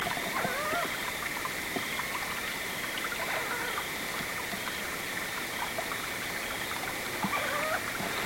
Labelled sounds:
Western Screech Owl (Megascops kennicottii)
- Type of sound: alarm call
- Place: Cottonwood Campground, Angeles National Forest, Los Angeles County, California, United States
- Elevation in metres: 800
- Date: 2016-10-13 22:21